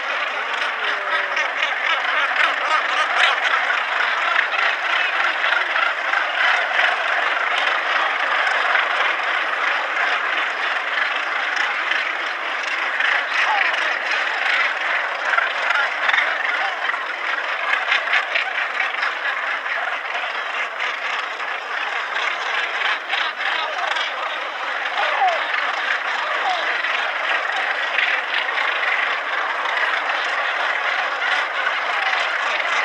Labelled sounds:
Northern Gannet (Morus bassanus)
- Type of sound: call